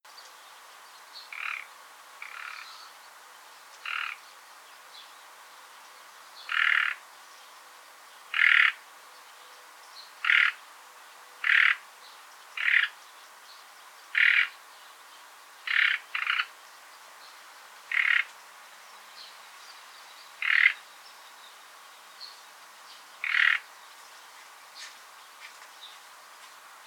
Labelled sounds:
Common Nightingale (Luscinia megarhynchos)
- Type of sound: call
- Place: Alt Empordà (near Castelló d'Empúries), Girona, Catalunya, Spain
- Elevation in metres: 0
- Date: 2019-08-17 06:46